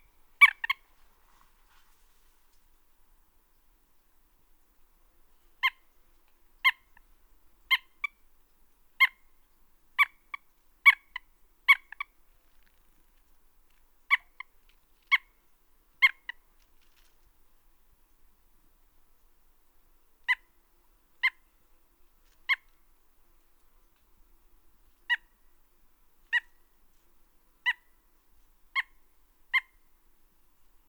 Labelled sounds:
Junin Tapaculo (Scytalopus gettyae)
- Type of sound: call